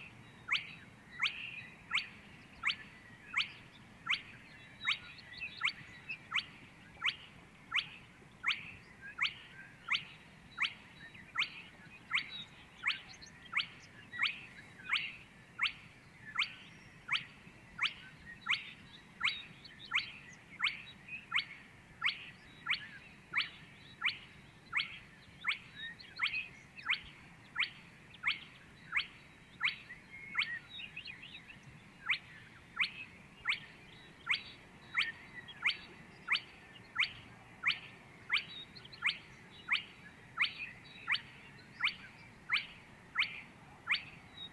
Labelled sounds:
Spotted Crake (Porzana porzana)
- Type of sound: song